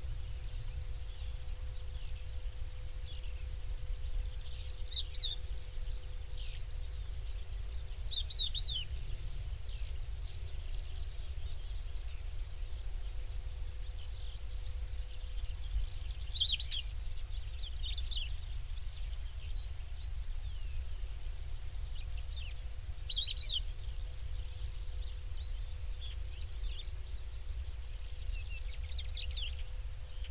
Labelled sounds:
Crested Lark (Galerida cristata)